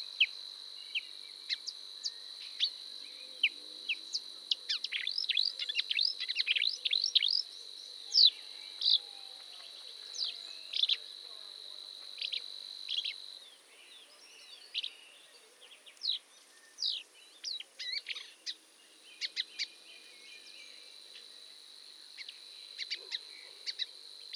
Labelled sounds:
Marsh Warbler (Acrocephalus palustris)
- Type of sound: song